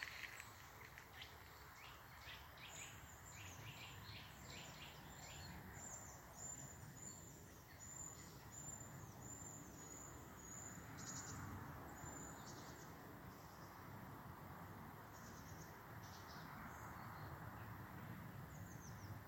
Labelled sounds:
Eurasian Nuthatch (Sitta europaea)
- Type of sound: call